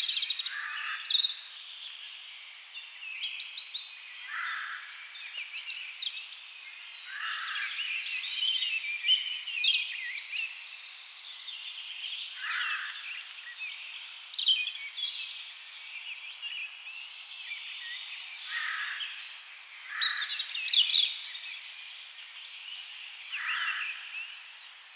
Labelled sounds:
European Robin (Erithacus rubecula)
- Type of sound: song